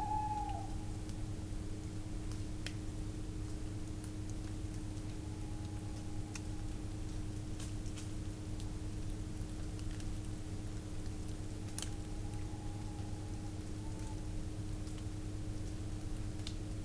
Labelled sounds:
Tawny Owl (Strix aluco)
- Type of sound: call